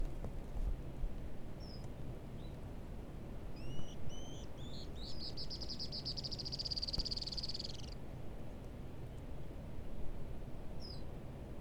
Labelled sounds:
Line-fronted Canastero (Asthenes urubambensis)
- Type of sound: song
- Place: Muñamachay, La Paz, BO, Bolivia
- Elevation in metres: 3450
- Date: 2006-10-02 09:00
- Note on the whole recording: Habitat: Bunch grass slopes. Weather: Cold, overcast. Perch height: 0.5m. Distance to observer: 5m. Id-ed by: Sight. Sex of main vocalizer: M. Number vocalizing: 1